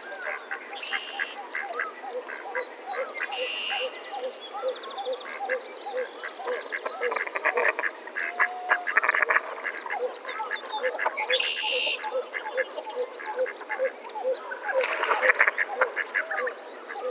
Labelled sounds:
Mallard (Anas platyrhynchos)